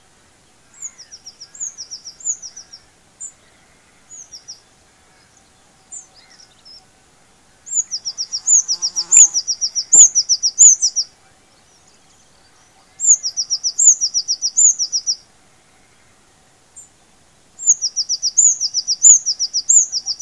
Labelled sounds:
Eurasian Blue Tit (Cyanistes caeruleus)
- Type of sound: song
- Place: Tacumshin Lake (East End), County Wexford, Ireland
- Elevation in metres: 0
- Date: 2022-04-04 19:00